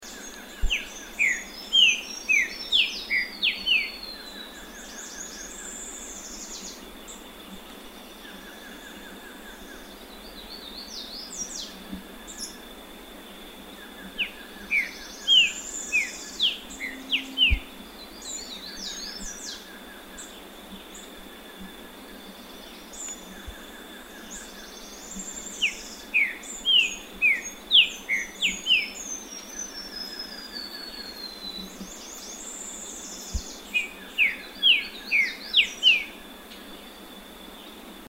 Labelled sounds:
Green-winged Saltator (Saltator similis)
- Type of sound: song
- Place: Monte Alegre, Telêmaco Borba, Paraná, Brazil
- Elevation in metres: 850
- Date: 2011-10-14 07:00
- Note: FNJV 29469 - Casa da Floresta